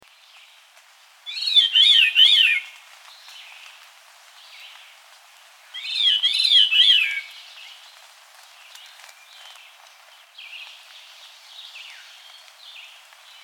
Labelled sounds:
Veery (Catharus fuscescens)
- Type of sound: song
- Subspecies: levyi
- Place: Tamarac NWR, Becker Co., Minnesota, United States
- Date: 2007-06-13 18:10